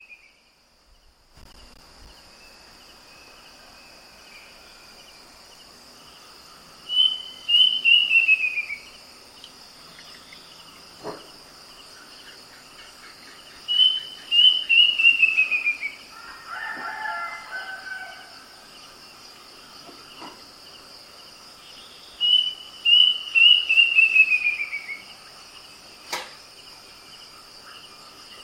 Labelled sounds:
Plaintive Cuckoo (Cacomantis merulinus)
- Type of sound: song
- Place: Rainforest Discovery Center, Forest Trail, Sepilok, Sandakan, Sabah, Malaysia
- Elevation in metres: 20
- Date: 2015-01-10 06:00